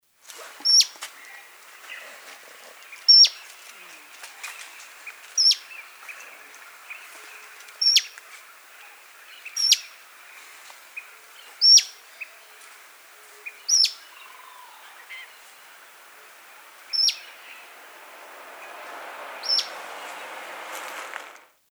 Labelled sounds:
Ochre-cheeked Spinetail (Synallaxis scutata)
- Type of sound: call
- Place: Refugio Los Volcanes, Bolivia
- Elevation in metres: 1100
- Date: 2016-09-07 07:30
- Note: Calls after playback from a bird foraging on or near ground in deciduous scrub on steep slope along ridge